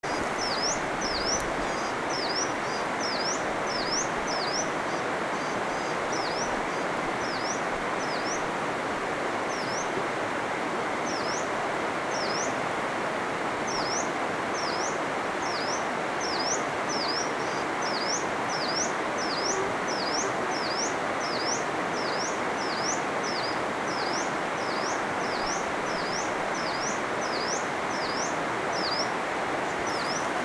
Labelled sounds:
Yellow-browed Warbler (Phylloscopus inornatus)
- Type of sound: alarm call
- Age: adult
- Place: Momskiy Natsional'nyy Ulus, Sakha Republic, Russian Federation
- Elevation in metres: 750
- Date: 2021-07-06 07:00